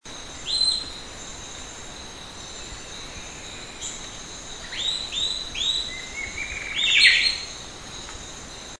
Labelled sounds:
Cinnamon-vented Piha (Lipaugus lanioides)
- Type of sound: call
- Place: Balbina forest, Bandeira, MG, Brazil
- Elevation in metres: 700
- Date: 2010-06-22